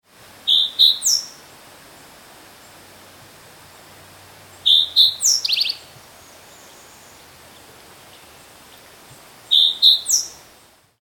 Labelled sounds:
Eastern Towhee (Pipilo erythrophthalmus)
- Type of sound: song
- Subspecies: rileyi
- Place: Jekyll Island North, United States
- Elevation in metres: 0
- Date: 2010-05-29 16:30